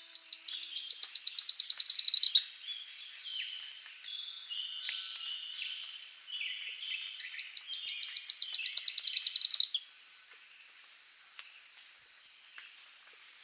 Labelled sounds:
Roraiman Antbird (Myrmelastes saturatus)
- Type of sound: song